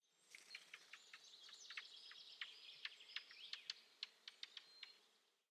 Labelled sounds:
Ring Ouzel (Turdus torquatus)
- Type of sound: call
- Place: Pallars Sobirà (near Farrera), Lleida, Catalunya, Spain
- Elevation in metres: 1900
- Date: 2020-06-24 07:30